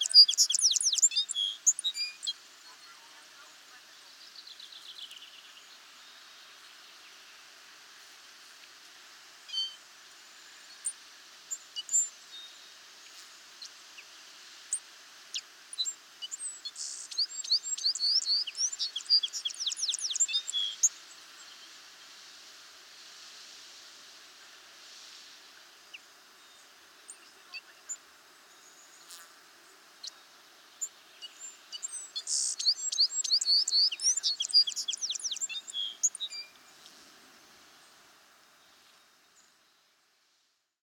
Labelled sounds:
Corsican Finch (Carduelis corsicana)